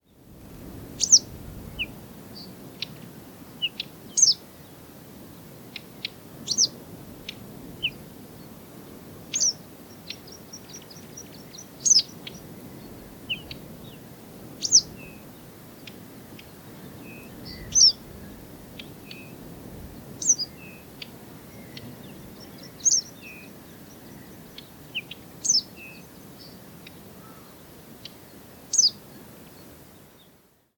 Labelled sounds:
Western Yellow Wagtail (Motacilla flava)
- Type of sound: call
- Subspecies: flava
- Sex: male
- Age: adult
- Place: Hjälstaviken, Uppland, Sweden
- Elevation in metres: 0
- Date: 2022-06-19 13:00